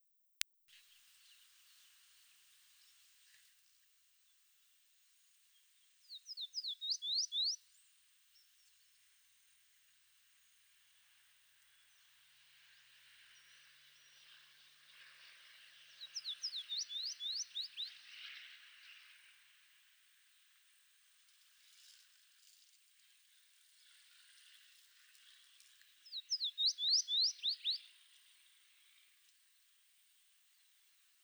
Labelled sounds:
Cinnamon-rumped Seedeater (Sporophila torqueola)
- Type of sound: song
- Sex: male
- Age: adult
- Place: San Pablo Huitzo, San Pablo Huitzo, Oaxaca, Mexico
- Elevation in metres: 1800
- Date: 2023-07-28 10:02